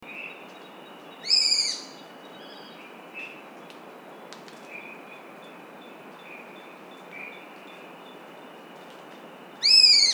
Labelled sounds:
Javan Scops Owl (Otus angelinae)
- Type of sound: call, song
- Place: Gunung Gede National Park, Java, Indonesia
- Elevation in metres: 1800
- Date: 2012-11-05 05:05